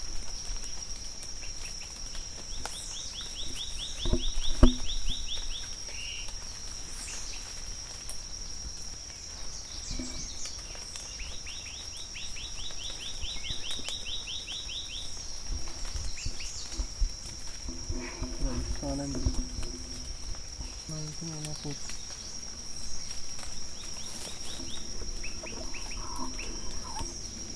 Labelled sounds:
Scrub Greenlet (Hylophilus flavipes)
- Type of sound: song
- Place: Guaduas, Cundinamarca, Colombia
- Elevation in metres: 850
- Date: 2017-04-12 09:30
- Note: One individual was heard at forest edge of secondary vegetation . Recording distance was 10 meters